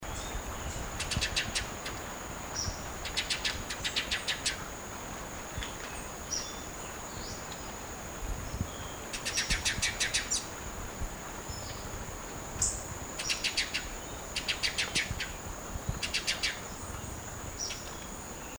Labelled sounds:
Ochre-breasted Tanager (Chlorothraupis stolzmanni)
- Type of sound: call
- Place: 2.7km E Alto Tambo, Esmeraldas, Ecuador
- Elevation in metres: 890
- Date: 1997-07-28 09:50
- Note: Calls from a bird in a canopy mixed flock low along treefall gap edge